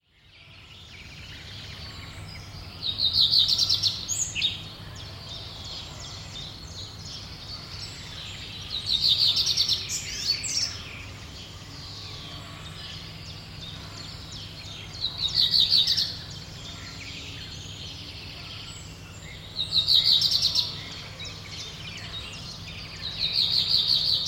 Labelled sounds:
Common Redstart (Phoenicurus phoenicurus)
- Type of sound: song
- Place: Berlin, Berlin, Germany
- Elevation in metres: 70
- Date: 2015-04-01 00:00